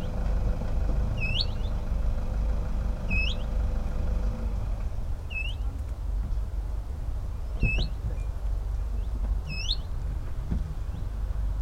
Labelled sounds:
Willow Warbler (Phylloscopus trochilus)
- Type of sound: call